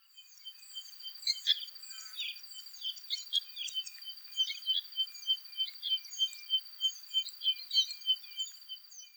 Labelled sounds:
Quailfinch (Ortygospiza atricollis)
- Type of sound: flight call
- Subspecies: muelleri
- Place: Swara Plains Conservancy, Lukenya, Machakos County, Kenya
- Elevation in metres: 1600
- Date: 2020-02-01 08:30